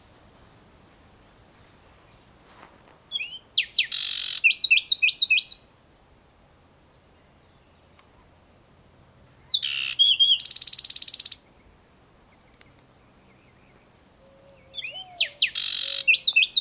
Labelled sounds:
Zapata Wren (Ferminia cerverai)
- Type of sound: song